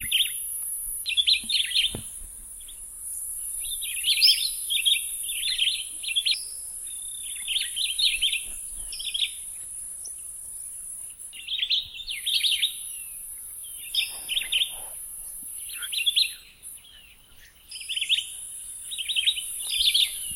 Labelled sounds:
Red-faced Woodland Warbler (Phylloscopus laetus)
- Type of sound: call, song
- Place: Nyungwe NP, Rwanda
- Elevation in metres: 2400
- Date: 2014-09-02 08:00